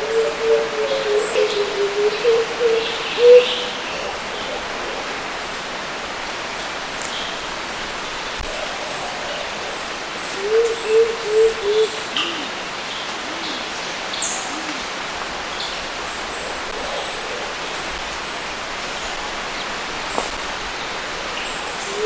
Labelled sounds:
Bay Coucal (Centropus celebensis)
- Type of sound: song